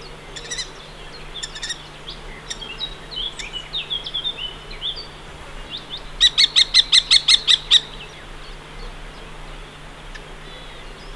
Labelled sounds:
Common Kestrel (Falco tinnunculus)